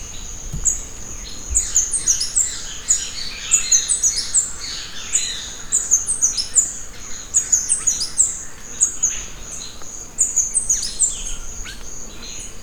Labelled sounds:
Pearly-breasted Conebill (Conirostrum margaritae)
- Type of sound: song
- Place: Isla Riberalta, Beni, BO, Bolivia
- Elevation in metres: 150
- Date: 2005-11-14 07:07
- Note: Certainty: 90%. Habitat: A few mid-stature trees in tall Cecropia woodland. Weather: Clear, humid. Perch height: 10m. Distance to observer: 15m. Id-ed by: Voice; not seen. Sex of main vocalizer: ?. Number vocalizing: 1